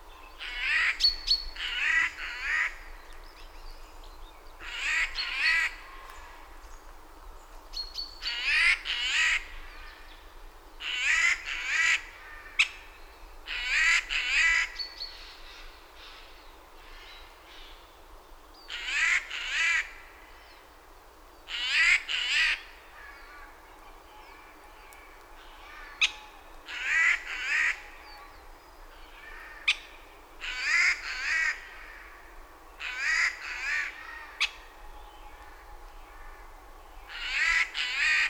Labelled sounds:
Eurasian Jay (Garrulus glandarius)